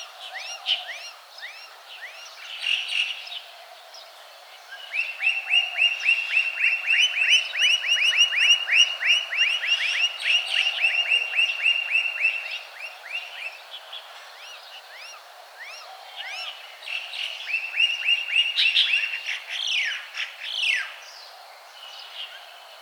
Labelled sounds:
Crested Myna (Acridotheres cristatellus)